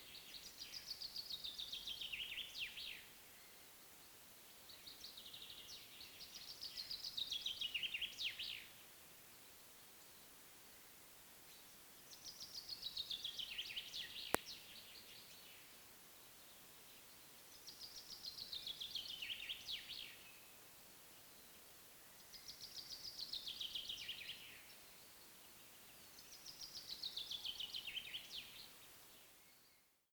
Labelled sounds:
Common Chaffinch (Fringilla coelebs)
- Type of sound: song